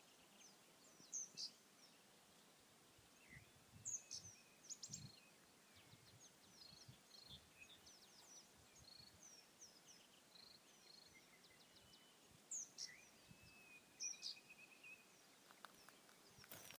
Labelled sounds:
Slaty-backed Thornbill (Acanthiza robustirostris)
- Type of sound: song